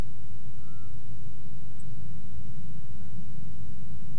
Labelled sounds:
Song Thrush (Turdus philomelos)
- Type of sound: nocturnal flight call
- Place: Carne, Wexford, County Wexford, Ireland
- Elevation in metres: 0
- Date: 2022-11-13 02:30